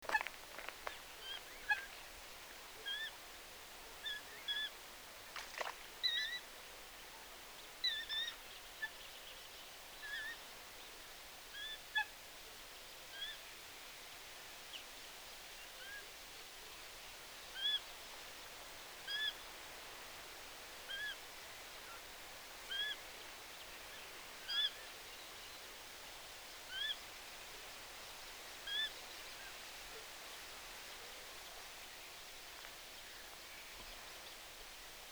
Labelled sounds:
Eurasian Coot (Fulica atra)
- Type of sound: begging call, call
- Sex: female
- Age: juvenile
- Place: Balatonlelle, Fonyódi, Somogy County, Hungary
- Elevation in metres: 5
- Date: 2018-05-20 16:30